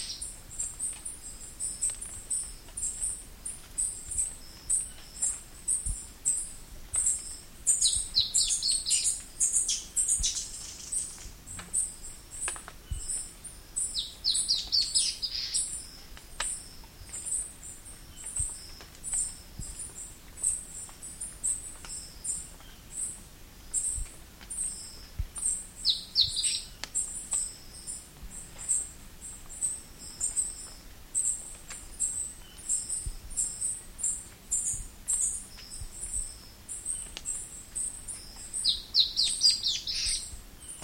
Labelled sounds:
Streak-headed Antbird (Drymophila striaticeps)
- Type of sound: song